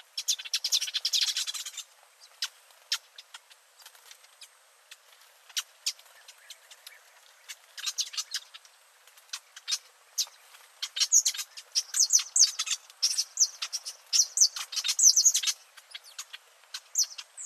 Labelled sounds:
Black-headed Weaver (Ploceus melanocephalus)